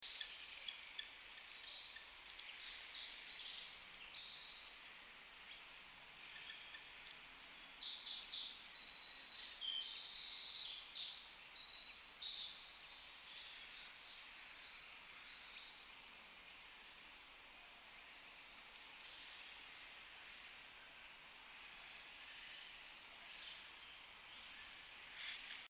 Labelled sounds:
Goldcrest (Regulus regulus)
- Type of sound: subsong
- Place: Serskamp Bos, Wichelen, Oost-Vlaanderen, Vlaanderen, Belgium
- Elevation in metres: 30
- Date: 2017-02-19